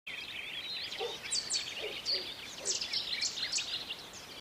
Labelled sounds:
Cetti's Warbler (Cettia cetti)
- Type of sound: song
- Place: corredor verde del guadiamar, sevilla, andalucía, Spain
- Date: 2015-05-23